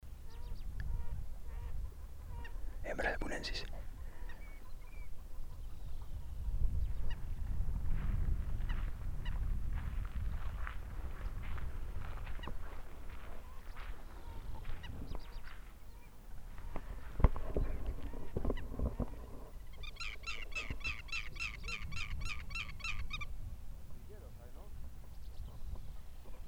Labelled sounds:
Puna Pipit (Anthus brevirostris)
- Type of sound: song
- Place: A 4 km al SW de Abra Pampa, Jujuy, Argentina
- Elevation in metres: 3500
- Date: 2012-02-13 10:00
- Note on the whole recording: Flight display. Área de pasto de suelo húmedo de 10-15 cm junto a una laguna pequeña con juncos. Despliegue completo con la anterior grabacion (unirla)